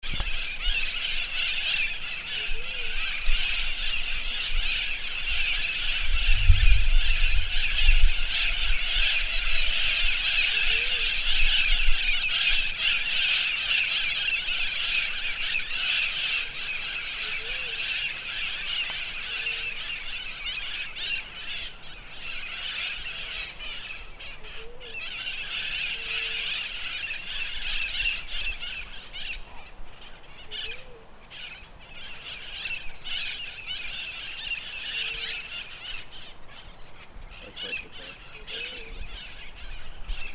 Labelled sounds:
Mitred Parakeet (Psittacara mitratus)
- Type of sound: flight call
- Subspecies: hockingi
- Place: Leimebamba District, Chachapoyas, San Martin, Peru
- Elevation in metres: 2400
- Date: 2013-06-15 13:00